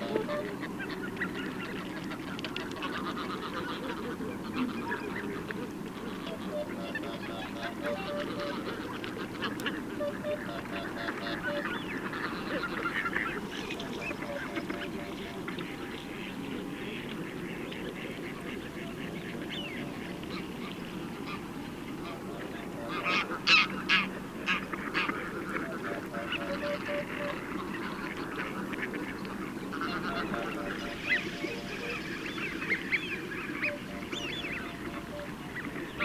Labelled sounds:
Whooper Swan (Cygnus cygnus)
- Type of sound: call